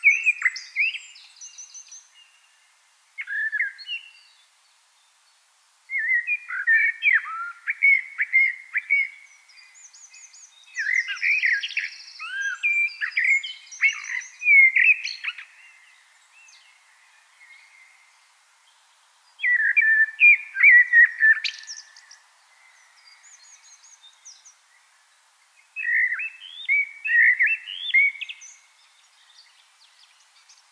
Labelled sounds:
Common Blackbird (Turdus merula)
- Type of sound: song